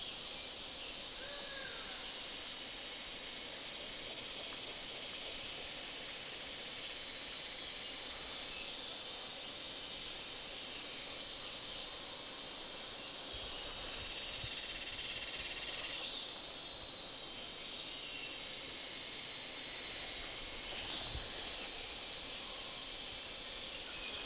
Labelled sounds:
Palm-nut Vulture (Gypohierax angolensis)
- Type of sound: call